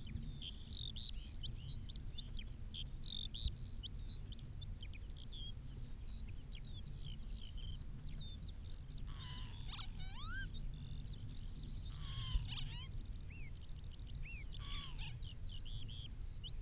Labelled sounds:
Northern Lapwing (Vanellus vanellus)